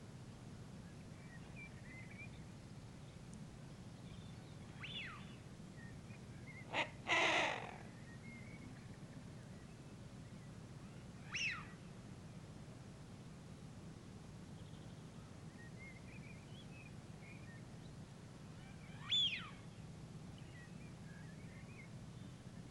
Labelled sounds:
Eurasian Wigeon (Mareca penelope)
- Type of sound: nocturnal flight call
- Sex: female, male
- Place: Ballyvoge, Cork, County Cork, Ireland
- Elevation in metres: 50
- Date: 2022-03-09 02:30